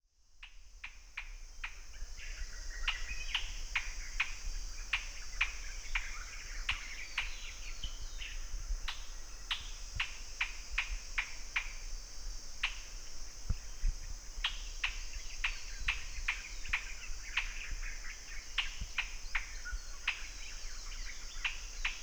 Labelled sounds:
Western Nicator (Nicator chloris)
- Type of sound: call
- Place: Chinko Nature Reserve, Rafai, Mbomou, Central African Republic
- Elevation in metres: 700
- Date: 2021-09-12 09:00